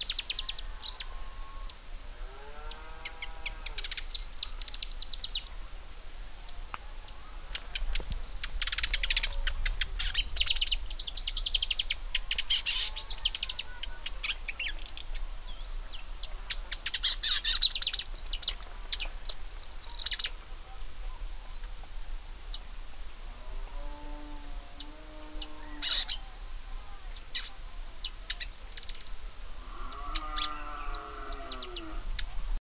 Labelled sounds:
Regal Sunbird (Cinnyris regius)